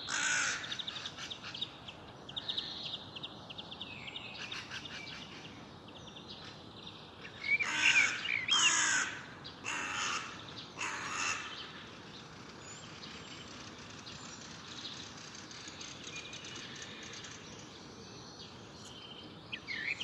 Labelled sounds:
Hooded Crow (Corvus cornix)
- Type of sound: alarm call